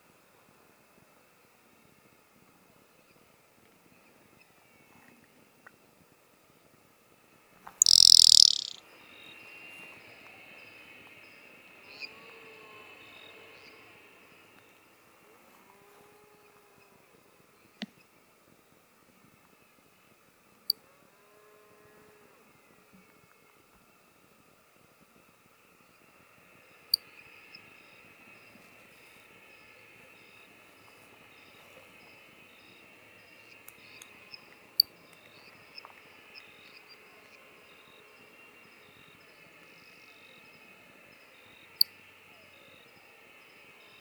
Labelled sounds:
Sickle-winged Nightjar (Eleothreptus anomalus)
- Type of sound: call, song
- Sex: male
- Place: Palmeira, Parana, Brazil
- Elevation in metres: 1000
- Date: 2019-07-27 18:30